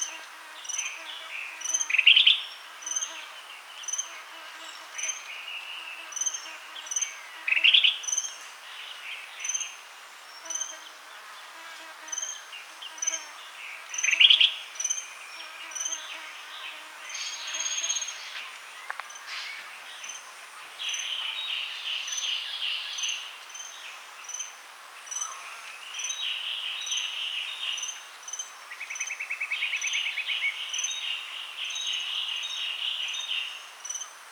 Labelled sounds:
Crested Finchbill (Spizixos canifrons)
- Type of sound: song